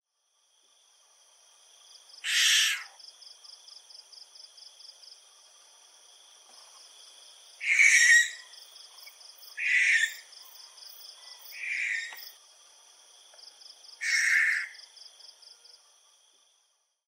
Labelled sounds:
Eastern Barn Owl (Tyto javanica)
- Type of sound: call, nocturnal flight call
- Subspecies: javanica
- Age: adult
- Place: Tanjung Karang, Selangor, Malaysia
- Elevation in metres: 0
- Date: 2021-03-06 05:30
- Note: 2 individual. 1st voice is roost, 2nd voice is flight